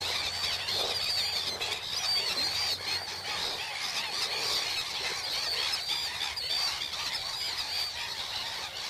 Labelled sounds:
Black-necked Stilt (Himantopus mexicanus)
- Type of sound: alarm call
- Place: Sitio Ramsar Río San Pedro-Meoqui, Meoqui Municipality, Chihuahua, Mexico
- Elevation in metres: 1100
- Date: 2013-06-10 10:00
- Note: A large breeding zone